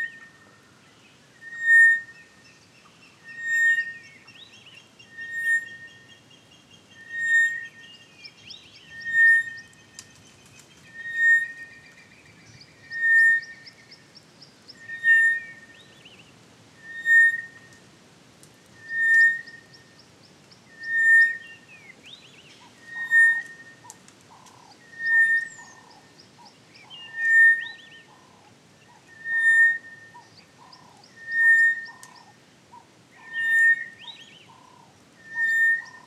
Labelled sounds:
Tropical Boubou (Laniarius major)
- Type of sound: song